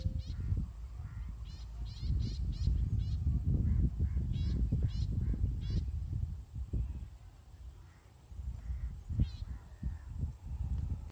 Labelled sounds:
Ashy Woodswallow (Artamus fuscus)
- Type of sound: call
- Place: Mallapuzhassery, Pathanamthitta, Kerala, India
- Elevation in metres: 0
- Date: 2017-12-16 17:00
- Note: Five birds were seen flying off and on to an electrical post, constantly calling